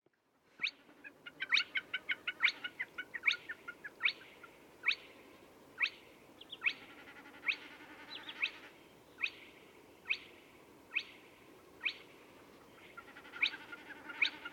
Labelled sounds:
Spotted Crake (Porzana porzana)
- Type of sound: song
- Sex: male
- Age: adult, uncertain
- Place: Pumphusängen, Ågesta, Sweden
- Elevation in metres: 30
- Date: 2022-05-13 23:00
- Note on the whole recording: Long recording of a displaying male in breeding territory at night